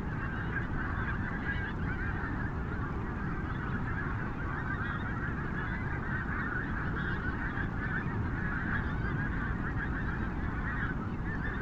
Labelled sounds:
Pink-footed Goose (Anser brachyrhynchus)